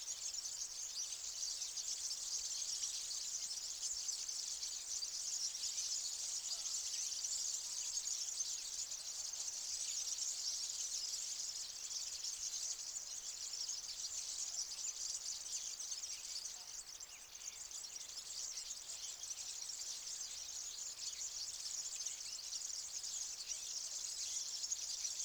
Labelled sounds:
European Serin (Serinus serinus)
- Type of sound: song